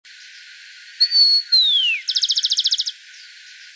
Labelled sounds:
Rufous-collared Sparrow (Zonotrichia capensis)
- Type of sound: song
- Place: Pichincha Mountain, Pichincha, Ecuador
- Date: 1996-07-07